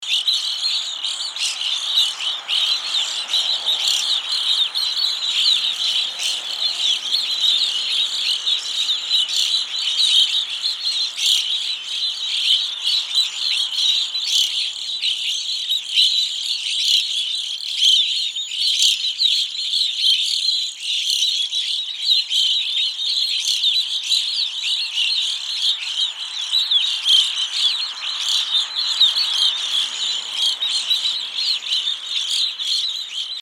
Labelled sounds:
Evening Grosbeak (Hesperiphona vespertina)
- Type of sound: call
- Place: Colorado (near Salida), Chaffee County, Colorado, United States
- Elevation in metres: 2200
- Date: 2015-04-20 11:22